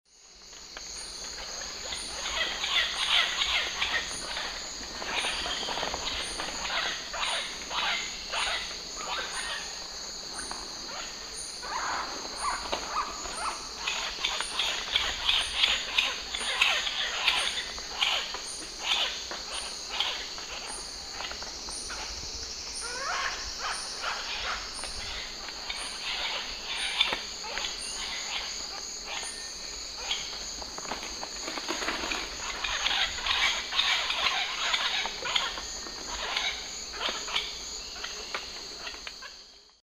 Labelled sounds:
Chestnut Woodpecker (Celeus elegans)
- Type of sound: call, calls
- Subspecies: citreopygius
- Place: Orellana: Laguna Añangu ('Napo Wildlife Center'), s-bank Río Napo, Ecuador
- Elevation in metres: 235